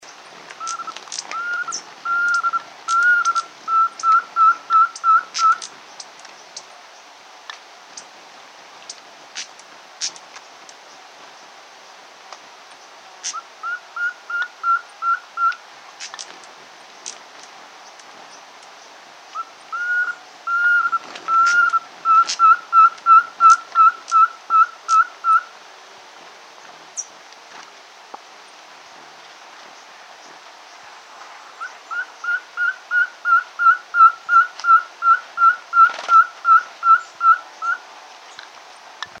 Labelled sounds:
Andean Pygmy Owl (Glaucidium jardinii)
- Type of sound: song
- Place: RNA El Colibrí del Sol, Páramo de Frontino, Antioquia, Colombia
- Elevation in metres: 3500
- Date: 2007-02-15 11:14